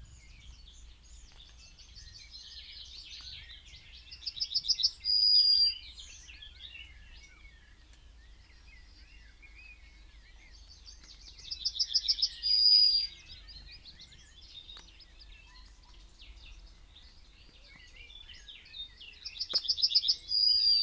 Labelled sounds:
Yellowhammer (Emberiza citrinella)
- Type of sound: song